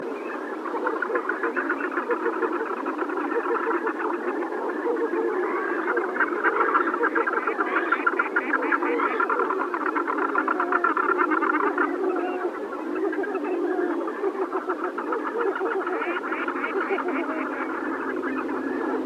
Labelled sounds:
Giant Coot (Fulica gigantea)
- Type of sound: call
- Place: Conococha lake, Ancash, Peru
- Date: 2008-07-27 06:30
- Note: ID certainty 100%. (Archiv. tape 532 side A track 161 seq. A)